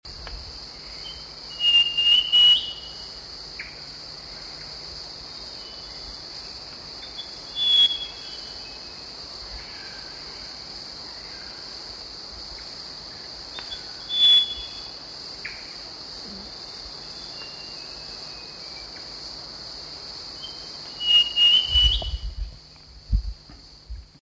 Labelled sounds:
Black-chinned Robin (Poecilodryas brachyura)
- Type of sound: song
- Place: Arfak Mountains, Vogelkop, Papua, Indonesia
- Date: 2002-06-24 10:00